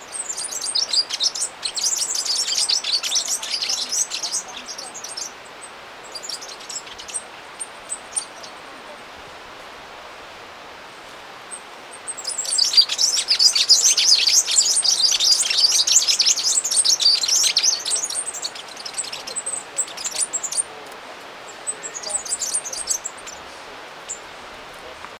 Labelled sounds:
Yellow-thighed Brushfinch (Atlapetes tibialis)